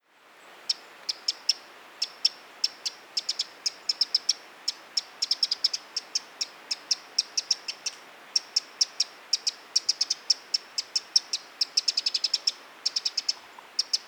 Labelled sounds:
Eurasian Wren (Troglodytes troglodytes)
- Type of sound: alarm call
- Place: Mercantour National Park (near Breil-sur-Roya), Alpes-Maritimes, Provence-Alpes-Côte d'Azur, France
- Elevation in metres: 800
- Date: 2015-04-05 09:00
- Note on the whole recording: High-pass filter (1750Hz, 6dB)